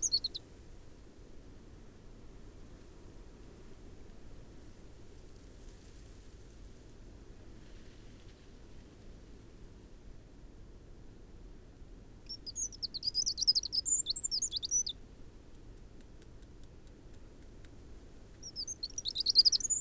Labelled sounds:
Eurasian Wren (Troglodytes troglodytes)